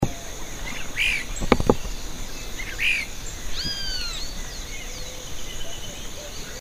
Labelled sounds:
Swainson's Flycatcher (Myiarchus swainsoni)
- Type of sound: song
- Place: Estancia La Sirena, Ruta 40 y 42, San Martin, Corrientes, Argentina
- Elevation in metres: 50
- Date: 2011-11-27